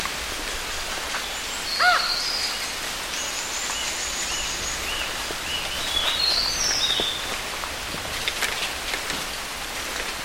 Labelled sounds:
Spot-tailed Sparrowhawk (Accipiter trinotatus)
- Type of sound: call
- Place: Gunung Ambang, Sulawesi, Indonesia
- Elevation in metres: 1300
- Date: 2013-09-24 08:30